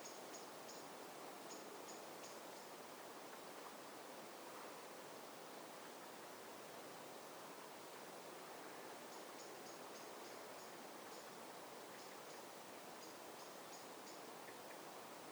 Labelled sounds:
Common Blackbird (Turdus merula)